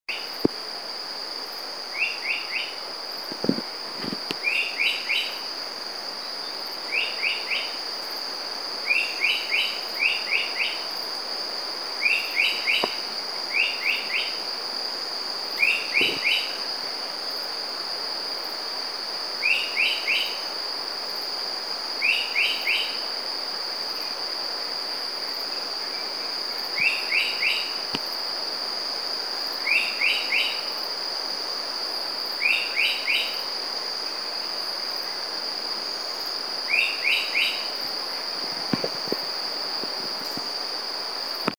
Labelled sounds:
Dusky Long-tailed Cuckoo (Cercococcyx mechowi)
- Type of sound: song
- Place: Kinkiizi, Kanungu, Western Region, Uganda
- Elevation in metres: 1500
- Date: 2015-07-16 18:26
- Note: Two birds, duet